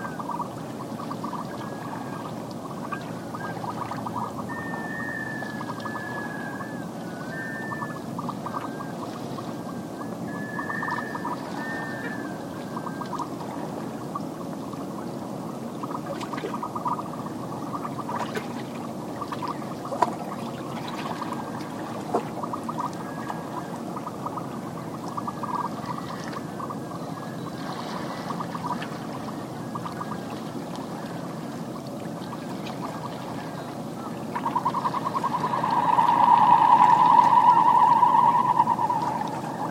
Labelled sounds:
Surf Scoter (Melanitta perspicillata)
- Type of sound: call
- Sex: male
- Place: Cap Bimet, Beaubassin East, Westmorland County, New Brunswick, Canada
- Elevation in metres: 0
- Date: 2014-04-22 08:00
- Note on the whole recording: The only alteration made to this recording was a doubling of the volume using a program called Power Sound Editor. Most of these sounds (the 'purp-purp-purp' vocalization and loud whirring wing flapping just past the mid-point of the recording) were made by a group of 11 adult male Surf Scoters surrounding and displaying to a single female about 200 meters offshore in the Northumberland Strait